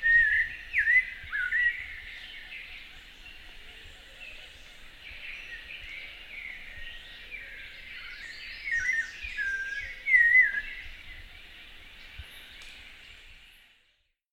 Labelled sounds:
White-necked Thrush (Turdus albicollis)
- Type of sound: song